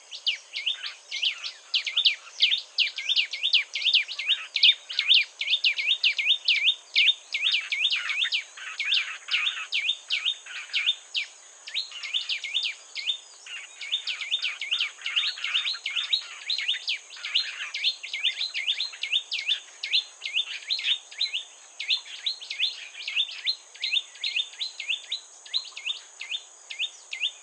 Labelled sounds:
Common Tailorbird (Orthotomus sutorius)
- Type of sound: call
- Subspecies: longicauda
- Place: Mai Po Nature Reserve, New Territories, Hong Kong, China
- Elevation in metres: 10
- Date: 2020-08-28 07:30
- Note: Wetland nature reserve with shrubs, trees and reed marsh. 24dB HP 800Hz, 24dB LP 7kHz